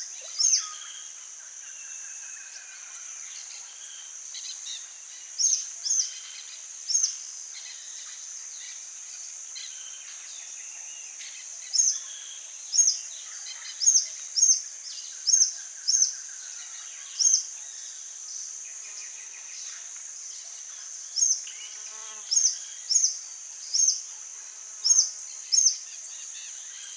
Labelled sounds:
Olive-spotted Hummingbird (Talaphorus chlorocercus)
- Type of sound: song